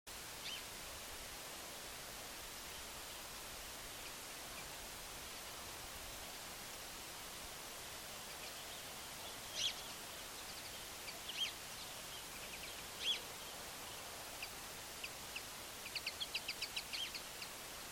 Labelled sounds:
Spanish Sparrow (Passer hispaniolensis)
- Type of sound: call
- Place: arroyo algarbe, hinojos, huelva, andalucía, Spain
- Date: 2015-12-10